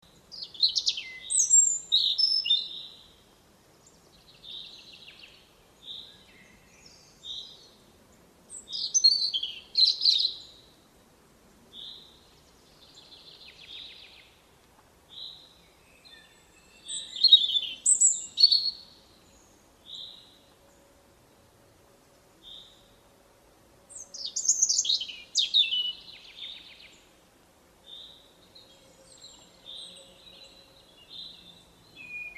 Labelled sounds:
European Robin (Erithacus rubecula)
- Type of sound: song
- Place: Rhein-Neckar-Kreis (near Heidelberg), Karlsruhe, Baden-Württemberg, Germany
- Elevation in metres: 440
- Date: 2018-05-11 16:40